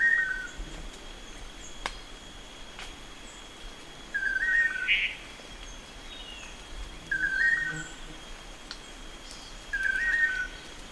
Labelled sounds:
Long-tailed Manakin (Chiroxiphia linearis)
- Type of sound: song